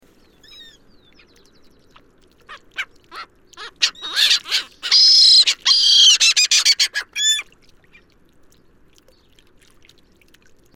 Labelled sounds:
Dolphin Gull (Leucophaeus scoresbii)
- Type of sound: call
- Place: Porvenir, Tierra del Fuego, XII Region, Chile
- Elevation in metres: 0
- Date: 2011-10-25 19:00
- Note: natural vocalization; long call from an adult bird